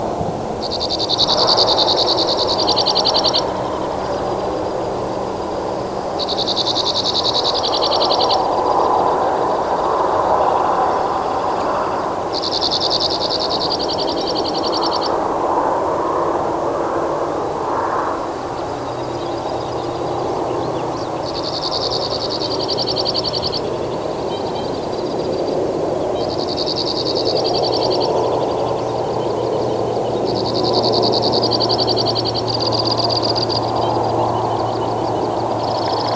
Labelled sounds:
Two-barred Crossbill (Loxia leucoptera)
- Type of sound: song
- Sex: male
- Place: Enterprise Road, Stop 2, (near Lac la Hache), Cariboo, British Columbia, Canada
- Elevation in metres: 800
- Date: 2019-04-01 09:11
- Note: Singing heard in an area with extensive Douglas-firs. Equipment: Sony PCM-M10, Sennheiser ME62, and a Telinga 22 inch parabola hand-held